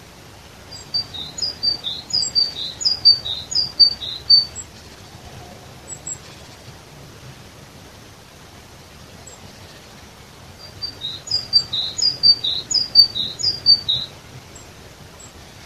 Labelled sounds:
Great Tit (Parus major)
- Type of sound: song